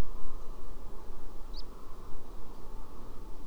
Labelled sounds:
Meadow Pipit (Anthus pratensis)
- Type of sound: nocturnal flight call
- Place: Rosslare Harbour, Wexford, County Wexford, Ireland
- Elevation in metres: 20
- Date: 2022-10-03 05:30